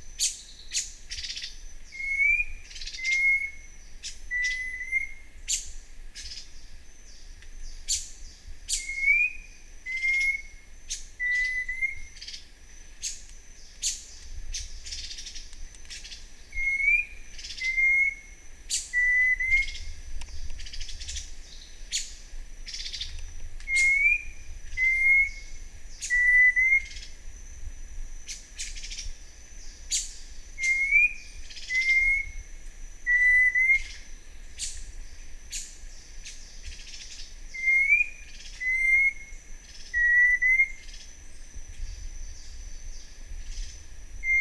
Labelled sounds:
Flutist Wren (Microcerculus ustulatus)
- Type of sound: song